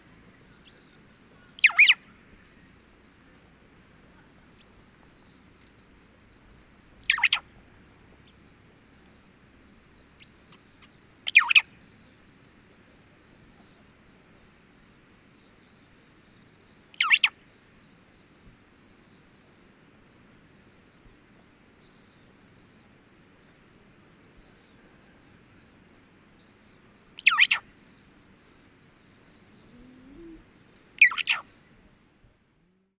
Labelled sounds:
Red-billed Chough (Pyrrhocorax pyrrhocorax)
- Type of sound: call